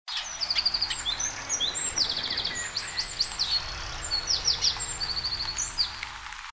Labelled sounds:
Eurasian Wren (Troglodytes troglodytes)
- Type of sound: song
- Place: Gedser, Danmarksgade, Denmark
- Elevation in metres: 8
- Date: 2017-05-16 09:37
- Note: Rain falling everywhere can be heard on the recording